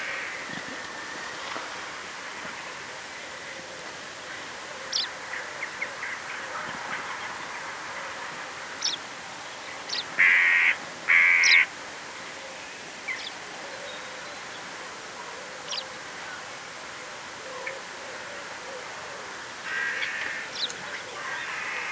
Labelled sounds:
Tawny Pipit (Anthus campestris)
- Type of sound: flight call
- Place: Genêts, Manche, Normandie, France
- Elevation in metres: 0
- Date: 2019-08-25 07:30